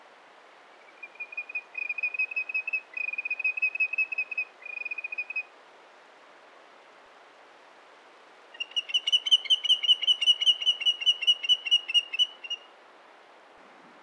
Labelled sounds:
Wandering Tattler (Tringa incana)
- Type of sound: alarm call
- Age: adult
- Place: Roche Moutonnee, North Slope, Alaska, United States
- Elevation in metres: 800
- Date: 2020-05-27 07:30